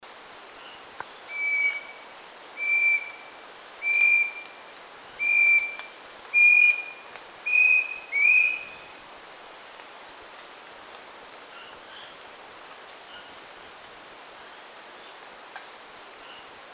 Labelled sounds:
Brush Cuckoo (Cacomantis variolosus)
- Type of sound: song
- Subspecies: addendus
- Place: Chupukama Ridge Guadalcanal 1400m, Solomon Islands
- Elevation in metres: 1400
- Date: 2015-09-16 10:22